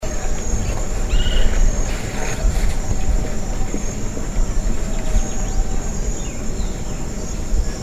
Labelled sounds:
Black-cheeked Woodpecker (Melanerpes pucherani)
- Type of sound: drumming, song
- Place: Bahía Solano, Choco, Colombia
- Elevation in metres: 20
- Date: 2012-11-22 08:30